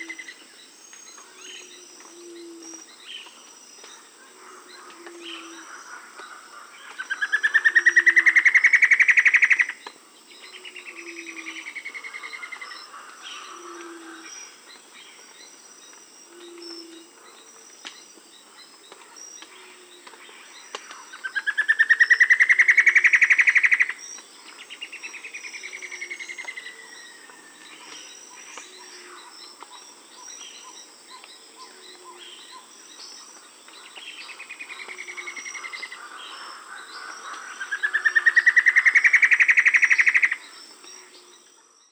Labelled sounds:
Plumbeous Antbird (Myrmelastes hyperythrus)